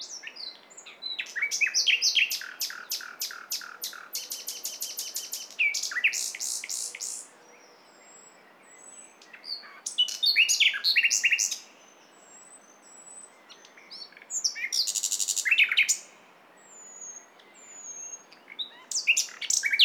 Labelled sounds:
Common Nightingale (Luscinia megarhynchos)
- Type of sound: song